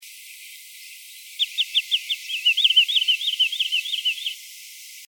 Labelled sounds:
Wood Sandpiper (Tringa glareola)
- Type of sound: call, song
- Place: Pumphusberget, Ågesta, Sweden
- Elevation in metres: 20
- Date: 2020-05-06 08:51